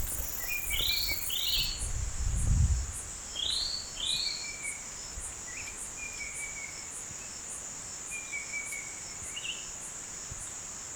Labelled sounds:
Banded Bay Cuckoo (Cacomantis sonneratii)
- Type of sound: song
- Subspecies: sonneratii
- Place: Kaeng Krachan National Park, Thailand
- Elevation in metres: 360
- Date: 2022-01-30 11:30